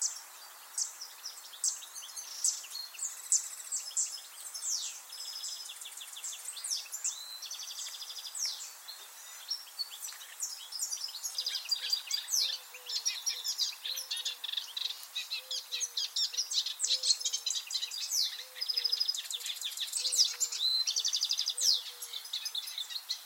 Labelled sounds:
Eurasian Reed Warbler (Acrocephalus scirpaceus)
- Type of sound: song